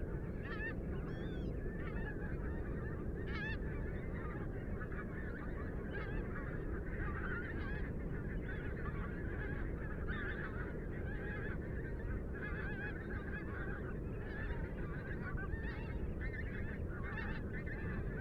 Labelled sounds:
Pink-footed Goose (Anser brachyrhynchus)